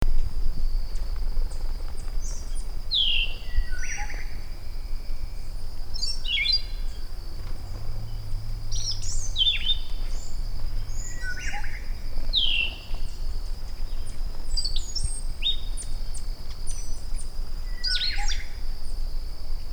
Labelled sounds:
Pale-eyed Thrush (Turdus leucops)
- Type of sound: song
- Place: Distrito Metropolitano de Quito, Pichincha, Parroquia Nanegalito, Nueva Granada, Hacienda Los Yumbos, Ecuador
- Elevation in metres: 1600
- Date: 2020-08-30 16:50